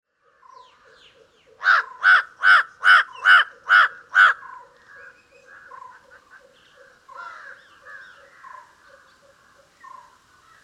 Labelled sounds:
Large-billed Crow (Corvus macrorhynchos)